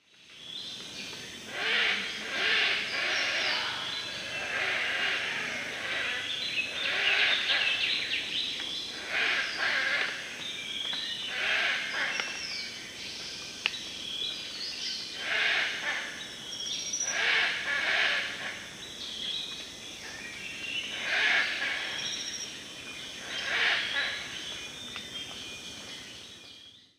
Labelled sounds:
Black Hornbill (Anthracoceros malayanus)
- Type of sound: call
- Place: Lambir Hills National Park, Sarawak, Malaysia
- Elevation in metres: 170
- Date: 2015-07-25 08:00